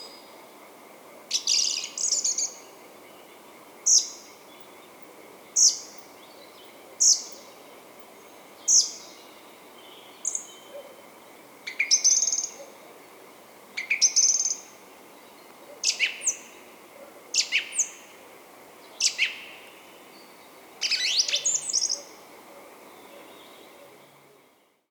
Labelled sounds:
Song Thrush (Turdus philomelos)
- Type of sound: song